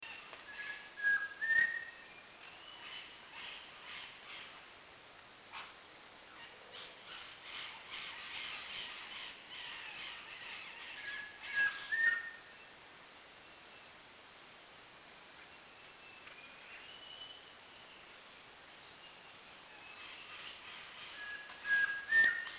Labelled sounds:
Rusty-tinged Antpitta (Grallaria przewalskii)
- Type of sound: song
- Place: Peru Bosque Berlín, Bagua Grande, Utcubamba, Amazonas Region, Peru
- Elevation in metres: 2300